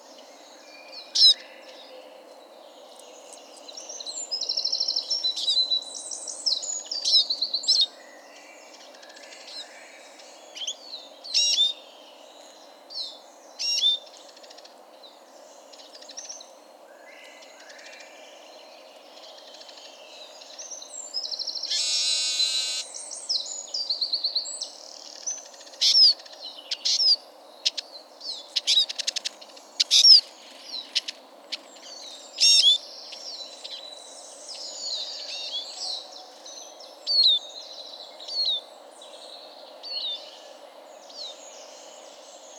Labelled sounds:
Eurasian Siskin (Spinus spinus)